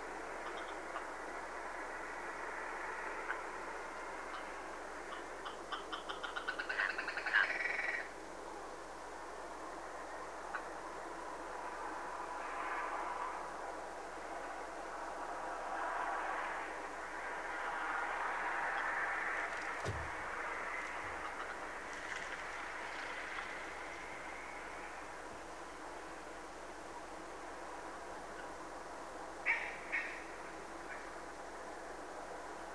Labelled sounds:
Willow Ptarmigan (Lagopus lagopus)
- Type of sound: song